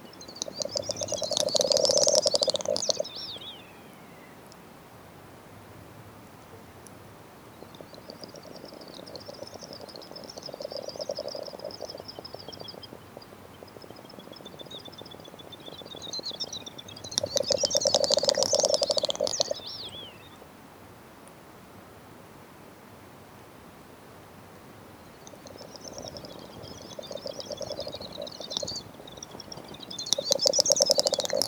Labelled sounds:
Great Snipe (Gallinago media)
- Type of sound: song